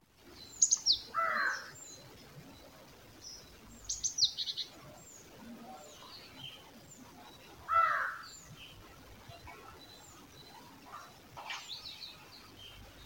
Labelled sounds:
Cinereous Tit (Parus cinereus)
- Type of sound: aberrant, song
- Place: Bengaluru, Ramanagara, Karnataka, India
- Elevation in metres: 850
- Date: 2021-10-20 14:00